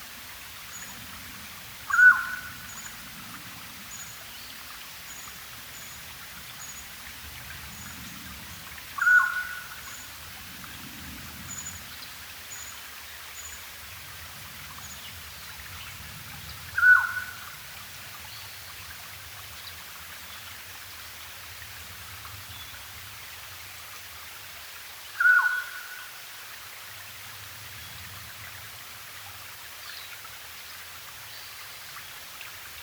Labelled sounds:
Mountain Quail (Oreortyx pictus)
- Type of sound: song